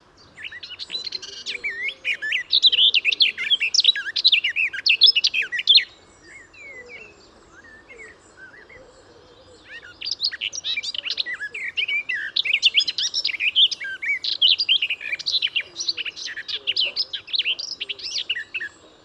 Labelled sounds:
Garden Warbler (Sylvia borin)
- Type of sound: song
- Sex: male
- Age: adult
- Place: RSPB Ham Wall, Somerset, England, United Kingdom
- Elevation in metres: 0
- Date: 2023-05-17 09:55
- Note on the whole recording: Imitation of Blackbird in some elements of this Garden Warbler's song. Normalised to -3db